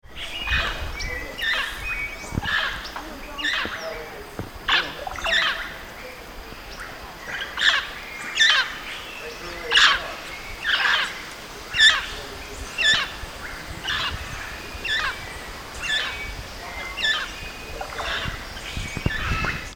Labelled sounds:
Southern Mealy Amazon (Amazona farinosa)
- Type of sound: flight call
- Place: Pantiacolla Lodge, Madre de Dios, Peru
- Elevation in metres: 450
- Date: 2011-09-26 5:59
- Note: Five flying over (not sure how many vocal). Human voices in BG